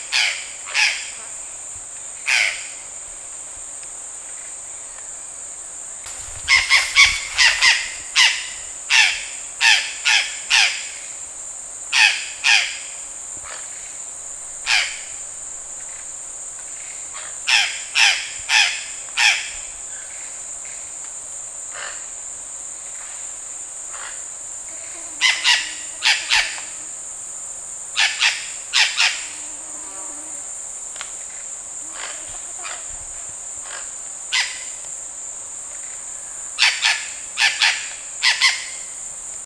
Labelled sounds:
Purplish Jay (Cyanocorax cyanomelas)
- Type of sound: call